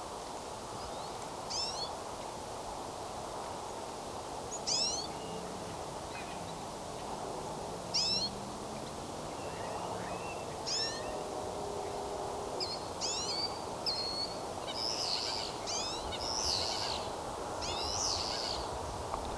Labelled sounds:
Pine Siskin (Spinus pinus)
- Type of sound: call